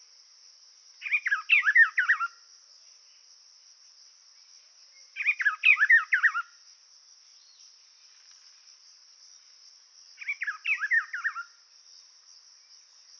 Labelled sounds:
Rufous-browed Peppershrike (Cyclarhis gujanensis)
- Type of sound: song
- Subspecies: insularis
- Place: S of Cozumel town, Cozumel Is., Quintana Roo, Mexico
- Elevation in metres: 10
- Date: 2016-08-11 16:00